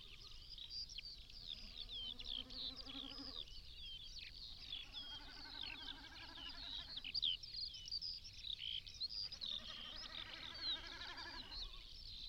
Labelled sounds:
Common Snipe (Gallinago gallinago)